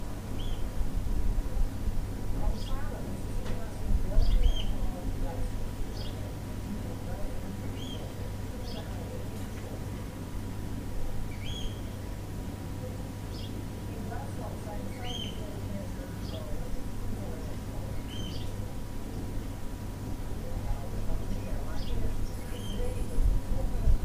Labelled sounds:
Eurasian Oystercatcher (Haematopus ostralegus)
- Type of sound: call
- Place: Roosendaal, Roosendaal, Noord-Brabant, Netherlands
- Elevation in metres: 10
- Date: 2021-07-15 19:59